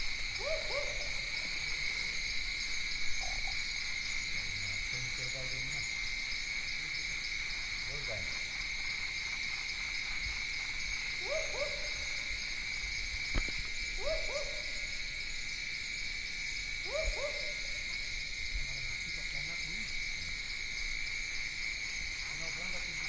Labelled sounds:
Barking Owl (Ninox connivens)
- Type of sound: song
- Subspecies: rufostrigata
- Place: East Morotai, Morotai Island, North Maluku, Indonesia
- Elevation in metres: 600
- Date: 2014-07-05 18:36
- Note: In primary forest